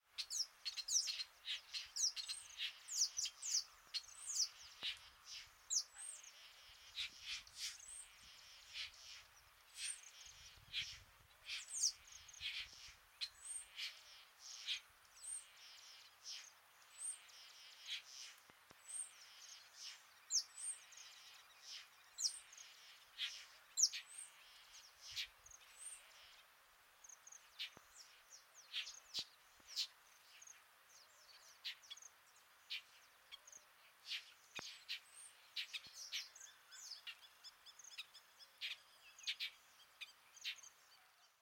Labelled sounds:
Black-headed Weaver (Ploceus melanocephalus)
- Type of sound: call, song
- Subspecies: melanocephalus
- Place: Technopôle, Dakar, Senegal
- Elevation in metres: 0
- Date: 2015-08-15 09:00
- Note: Singing and calling near breeding site